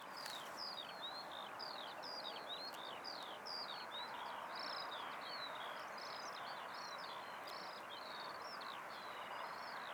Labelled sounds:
Eurasian Skylark (Alauda arvensis)
- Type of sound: song
- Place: Cambridge, Cambridgeshire, England, United Kingdom
- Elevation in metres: 32
- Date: 2015-06-14 08:44
- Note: Recorded using the ChirpOMatic iPhone app